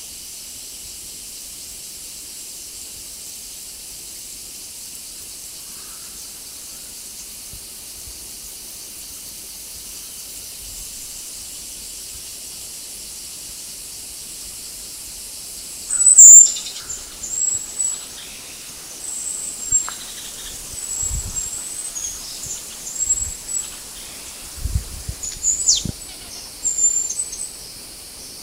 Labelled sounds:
Eyebrowed Jungle Flycatcher (Vauriella gularis)
- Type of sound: song